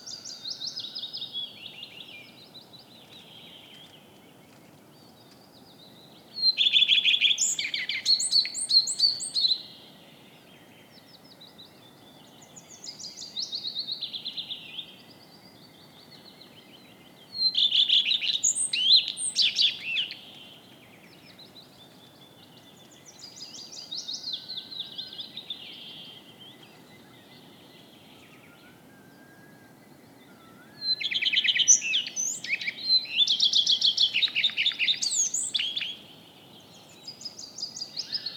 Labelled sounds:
Common Redstart (Phoenicurus phoenicurus)
- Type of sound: song